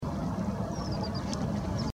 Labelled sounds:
Horned Lark (Eremophila alpestris)
- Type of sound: call
- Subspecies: alpestris
- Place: Spelthorne District (near Stanwell), Surrey, England, United Kingdom
- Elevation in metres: 20
- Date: 2017-11-23 12:30
- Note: Considered to be of the North American race - all opinions welcomed